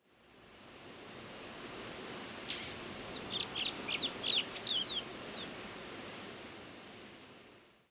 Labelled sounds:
Caribbean Martin (Progne dominicensis)
- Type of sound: call, song
- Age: adult
- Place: Ocean City, Saint Philip, Barbados
- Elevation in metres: 30
- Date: 2023-07-08 09:00
- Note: Birds presumably nesting on small seacliffs. High-pass filter to try & reduce the noise of the wind & sea